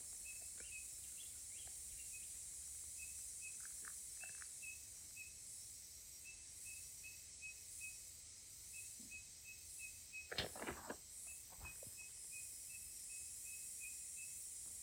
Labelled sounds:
Eastern Yellow Robin (Eopsaltria australis)
- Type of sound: song
- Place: Venman Bushland National Park (near Mount Cotton), Redland City, Queensland, Australia
- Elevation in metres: 90
- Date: 2023-02-02 08:40